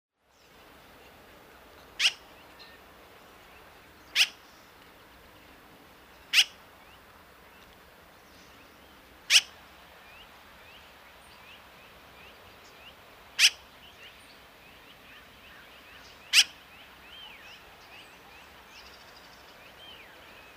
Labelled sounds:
Yellow-billed Magpie (Pica nuttalli)
- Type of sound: call
- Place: Lone Tree Rd (near Hollister), San Benito County, California, United States
- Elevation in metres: 170
- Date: 2017-01-25 08:23